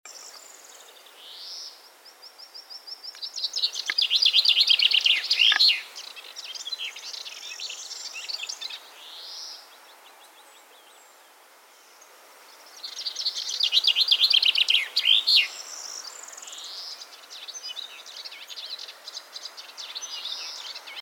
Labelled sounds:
Common Chaffinch (Fringilla coelebs)
- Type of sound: song
- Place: Campiña (near Andújar), Jaén, Andalucía, Spain
- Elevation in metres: 460
- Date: 2013-05-25 10:00